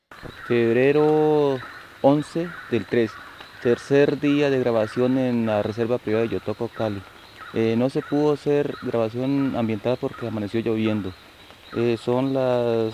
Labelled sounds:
Chestnut Wood Quail (Odontophorus hyperythrus)
- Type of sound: song
- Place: Reserva privada Yotoco, Yotoco, Valle del Cauca, Colombia
- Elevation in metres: 1400
- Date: 2003-02-11